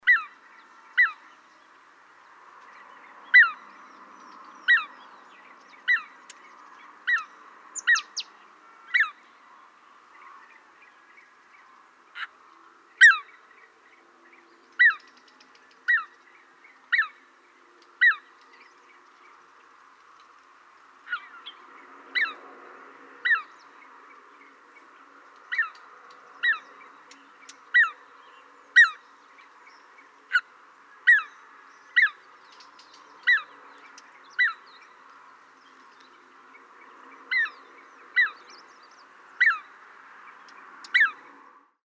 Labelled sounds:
Hemprich's Hornbill (Lophoceros hemprichii)
- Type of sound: call
- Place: Portuguese bridge, Debre Libanos, Ethiopia
- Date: 2015-12-01 8:00